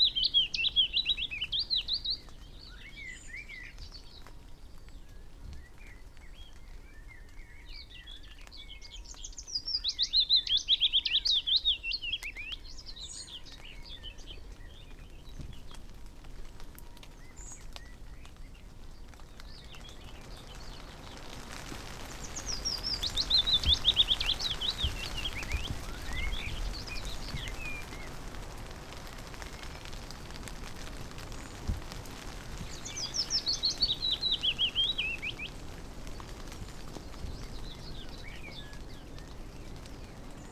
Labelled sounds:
Willow Warbler (Phylloscopus trochilus)
- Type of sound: song